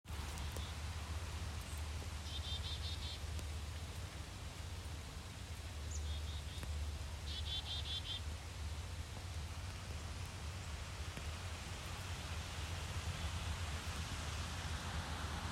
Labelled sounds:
Black-capped Chickadee (Poecile atricapillus)
- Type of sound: alarm call, call
- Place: 43.0324, -89.3503, United States
- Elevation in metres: 260
- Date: 2022-10-22 12:30